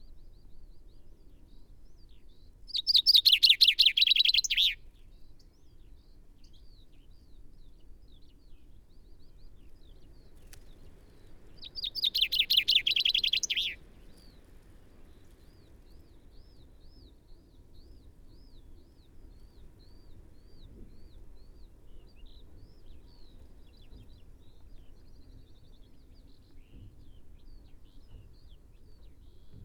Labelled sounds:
Common Chaffinch (Fringilla coelebs)
- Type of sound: song
- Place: Ryedale District (near Helperthorpe), North Yorkshire, England, United Kingdom
- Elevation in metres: 90
- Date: 2016-04-16 08:55